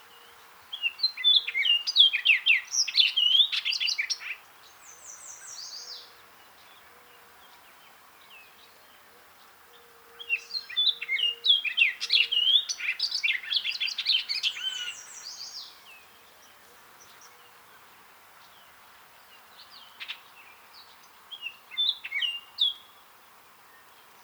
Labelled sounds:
Orchard Oriole (Icterus spurius)